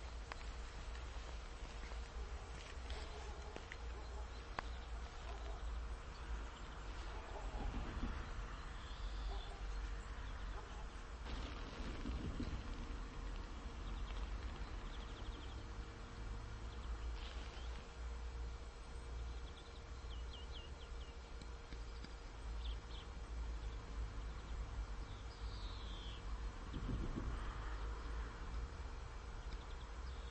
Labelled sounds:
European Greenfinch (Chloris chloris)
- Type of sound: song